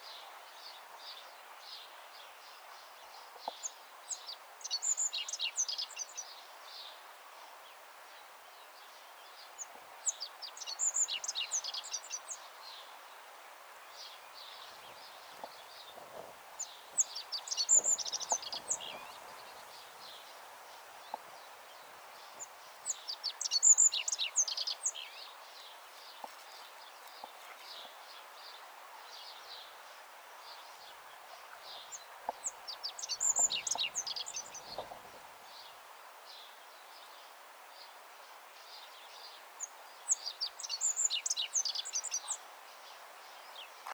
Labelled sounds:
Rock Bunting (Emberiza cia)
- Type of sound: song